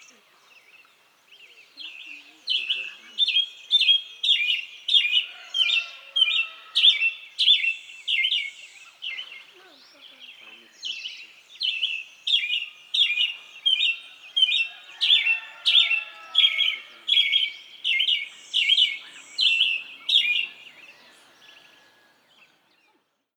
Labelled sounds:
Black-billed Thrush (Turdus ignobilis)
- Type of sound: song